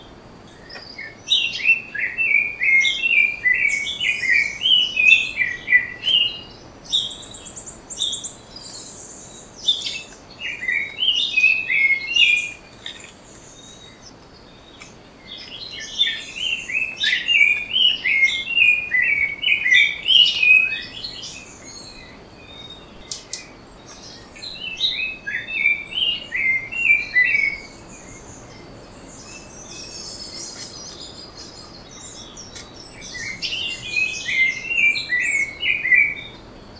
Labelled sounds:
Pale-breasted Thrush (Turdus leucomelas)
- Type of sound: song
- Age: adult
- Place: São Sebastião, Praia da Juréia São Paulo-SP Brasil, Brazil
- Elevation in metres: 10
- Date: 2022-09-26 7:37
- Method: in the hand